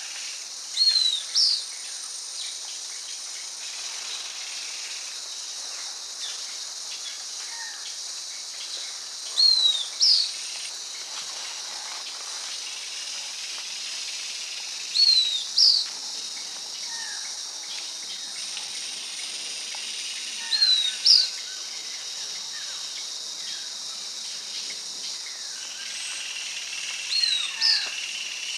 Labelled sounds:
Ruddy-tailed Flycatcher (Terenotriccus erythrurus)
- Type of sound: song